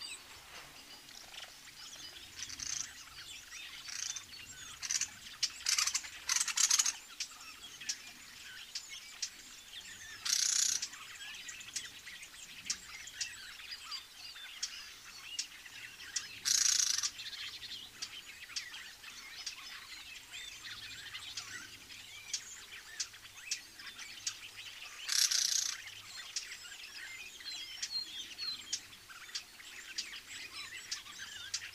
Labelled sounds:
Redwing (Turdus iliacus)